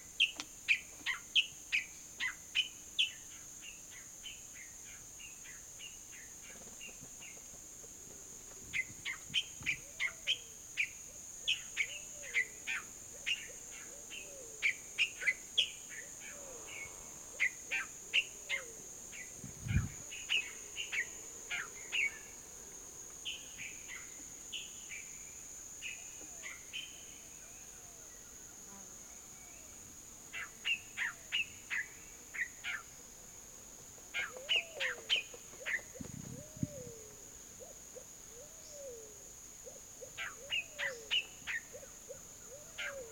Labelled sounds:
Yellow-tailed Oriole (Icterus mesomelas)
- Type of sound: song